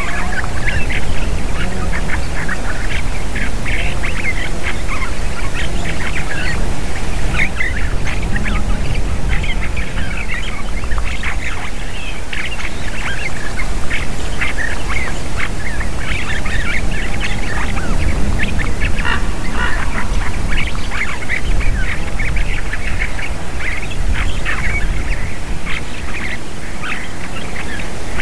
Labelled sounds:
Fieldfare (Turdus pilaris)
- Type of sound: song